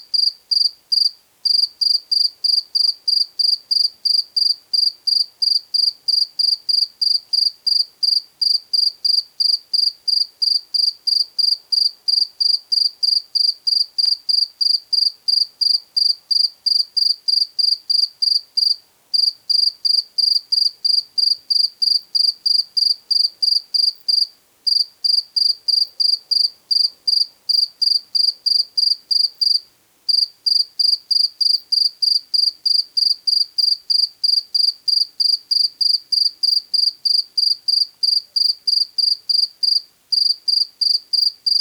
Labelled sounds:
Two-spotted Cricket (Gryllus bimaculatus)
- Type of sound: calling song